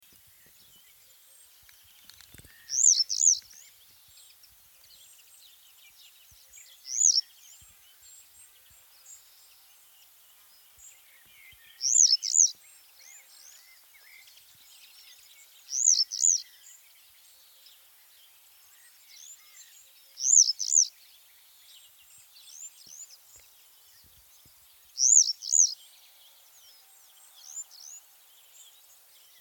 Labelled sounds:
Western Yellow Wagtail (Motacilla flava)
- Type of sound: call
- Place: Tierra de Alba, Salamanca (near Alba de Tormes), Salamanca, Castilla y León, Spain
- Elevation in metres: 800
- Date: 2022-06-04 11:00